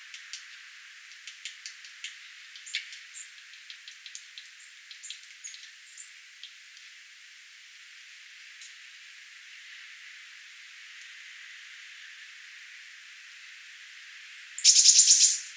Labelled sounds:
Eurasian Blue Tit (Cyanistes caeruleus)
- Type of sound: call